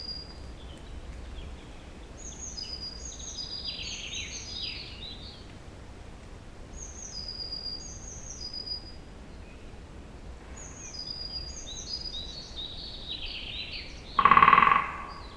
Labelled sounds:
Great Spotted Woodpecker (Dendrocopos major)
- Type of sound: drumming